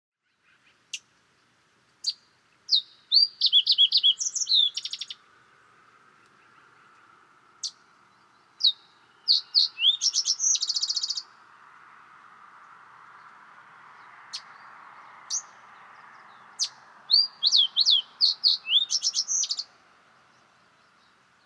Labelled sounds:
Sooty Fox Sparrow (Passerella unalaschcensis)
- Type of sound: song
- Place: Seward, Kenai Peninsula Borough, Alaska, United States
- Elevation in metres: 20
- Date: 2016-06-04 06:30
- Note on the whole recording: Sooty Fox Sparrow